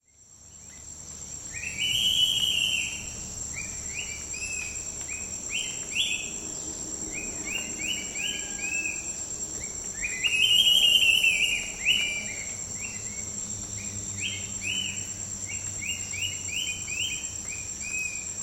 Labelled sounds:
Bright-rumped Attila (Attila spadiceus)
- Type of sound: call
- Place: La Selva biological station, Heredia, Costa Rica
- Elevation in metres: 40
- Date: 2015-07-14 07:00
- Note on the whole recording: Several in loose group calling along entrance road to La Selva